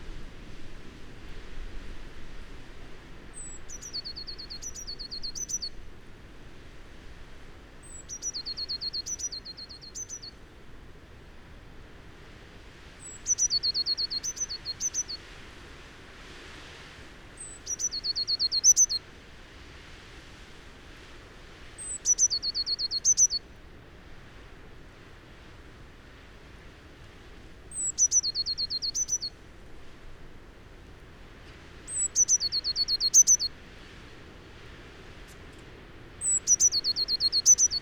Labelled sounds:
Eurasian Blue Tit (Cyanistes caeruleus)
- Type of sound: call